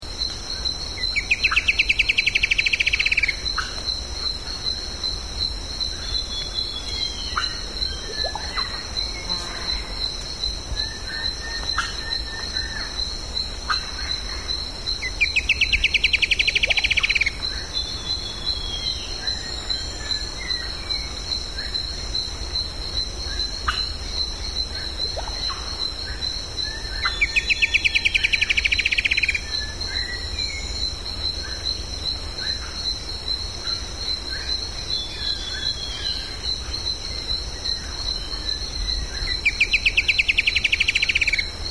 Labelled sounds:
Pygmy Antwren (Myrmotherula brachyura)
- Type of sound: song
- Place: Hotel El Puente, Villa Tunari, Cochabamba, Bolivia
- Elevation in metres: 350
- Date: 1994-03-19 8:00